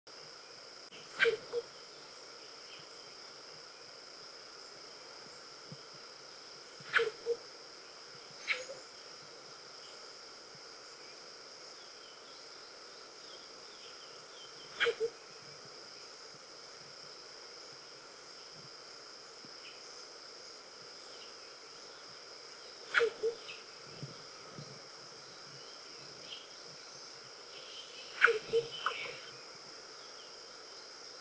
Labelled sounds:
Philippine Coucal (Centropus viridis)
- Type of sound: call
- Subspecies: viridis
- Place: Casaroro falls, Valencia, Negros Oriental, Philippines
- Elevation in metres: 600
- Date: 2014-05-04 07:00